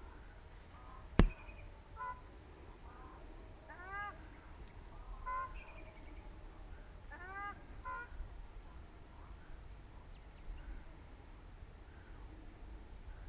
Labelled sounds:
Ruddy Shelduck (Tadorna ferruginea)
- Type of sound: duet